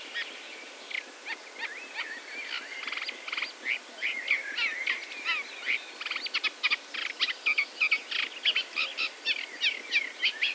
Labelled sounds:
Eurasian Reed Warbler (Acrocephalus scirpaceus)
- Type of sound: song